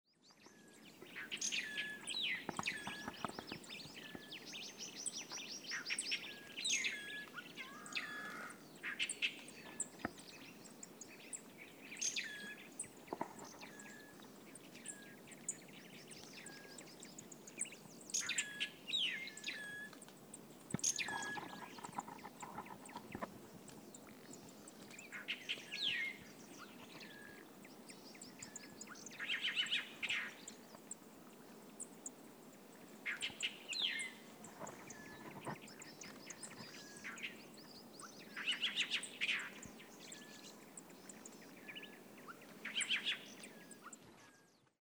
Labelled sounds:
Long-tailed Mockingbird (Mimus longicaudatus)
- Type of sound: song
- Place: Alamala, Catamayo, Loja, Ecuador
- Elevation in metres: 1700
- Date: 2018-07-07 07:00